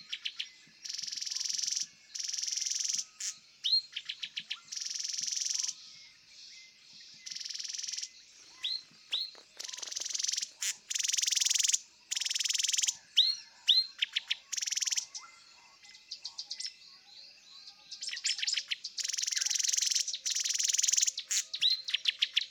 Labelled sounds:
Lazy Cisticola (Cisticola aberrans)
- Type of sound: call
- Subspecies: nyika
- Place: Mkushi, Mkushi, Central Province, Zambia
- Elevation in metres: 1300
- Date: 2021-12-16